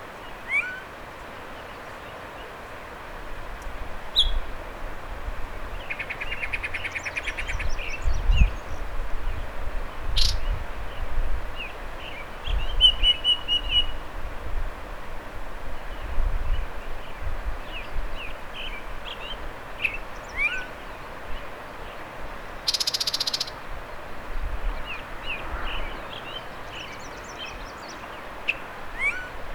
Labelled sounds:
Yellow-breasted Chat (Icteria virens)
- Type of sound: song